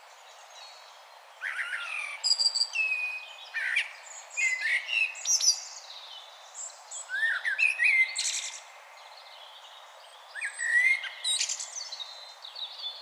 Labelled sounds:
Common Blackbird (Turdus merula)
- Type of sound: song
- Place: Courbe de l'Orne (near Feuguerolles-Bully), Calvados, Normandy, France
- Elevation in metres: 10
- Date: 2024-03-06 19:17